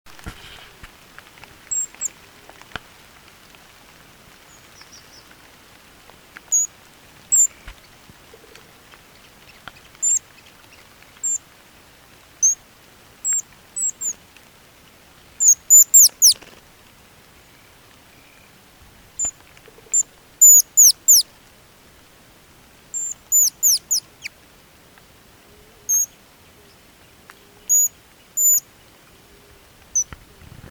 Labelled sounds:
Pale-bellied Hermit (Phaethornis anthophilus)
- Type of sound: song
- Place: Puerto Lopez, Meta, Colombia
- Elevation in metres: 170
- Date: 2013-03-05 03:30